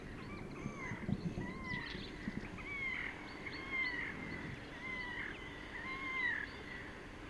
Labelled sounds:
Horned Grebe (Podiceps auritus)
- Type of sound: Alarm call
- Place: Landsort, Sweden
- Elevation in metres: 0
- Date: 2012-05-06
- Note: Alarm call from breeding bird